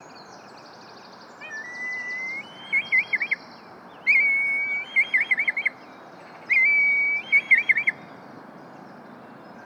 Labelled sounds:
Red Kite (Milvus milvus)
- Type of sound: call
- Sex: female
- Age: adult
- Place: Gateshead, England, United Kingdom
- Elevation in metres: 30
- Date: 2010-04-03 07:30
- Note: perched. Wing tag WT16